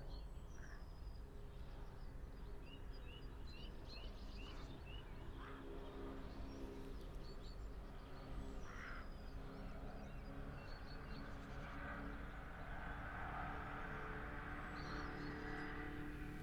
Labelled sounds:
Common Chaffinch (Fringilla coelebs)
- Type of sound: song